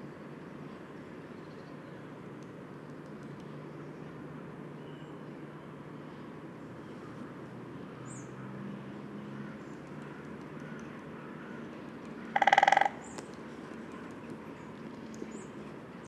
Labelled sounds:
Great Spotted Woodpecker (Dendrocopos major)
- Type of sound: drumming